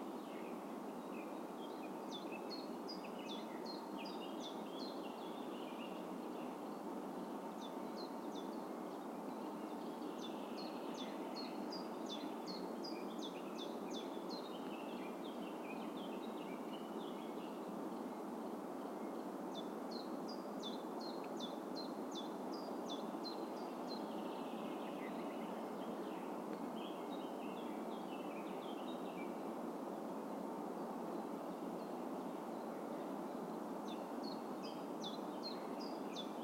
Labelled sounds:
Eurasian Blackcap (Sylvia atricapilla)
- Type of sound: song